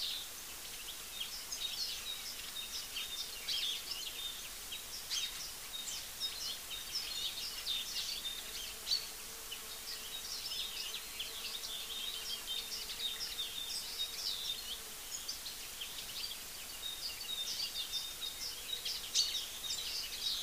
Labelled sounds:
Common Linnet (Linaria cannabina)